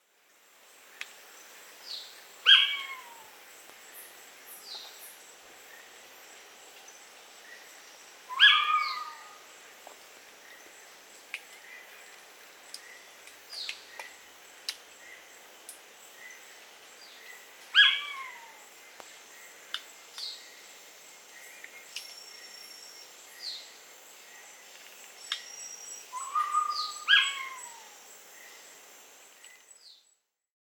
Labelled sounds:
Blue-headed Pitta (Hydrornis baudii)
- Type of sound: call
- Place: near Borneo Rainforest Lodge, Danum Valley, Sabah, Malaysia
- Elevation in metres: 180
- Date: 2015-07-24 17:00